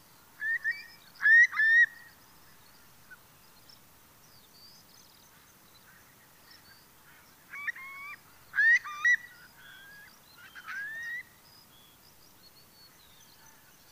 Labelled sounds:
Eurasian Curlew (Numenius arquata)
- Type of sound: nocturnal flight call